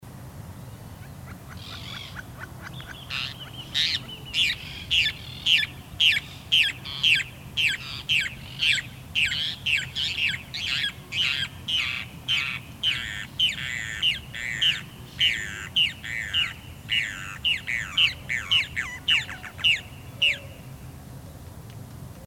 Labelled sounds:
Brown Cacholote (Pseudoseisura lophotes)
- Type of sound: duet
- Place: Córdoba: Embalse, Argentina
- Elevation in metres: 537
- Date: 2015-02-05 18:55